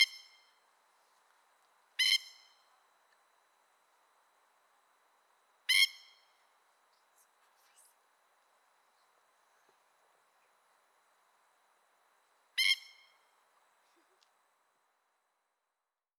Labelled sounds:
Masked Lapwing (Vanellus miles)
- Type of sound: call
- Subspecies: novaehollandiae
- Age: adult
- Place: Brisbane City Botanic Gardens (near Brisbane City), Brisbane City, Queensland, Australia
- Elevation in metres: 10
- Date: 2023-03-17 22:00